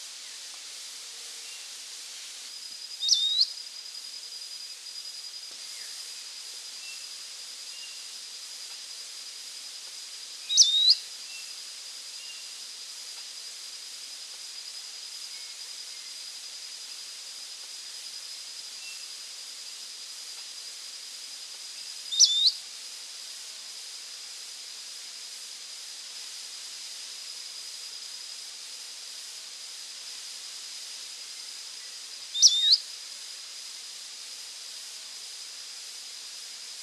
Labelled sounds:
Forest Elaenia (Myiopagis gaimardii)
- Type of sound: song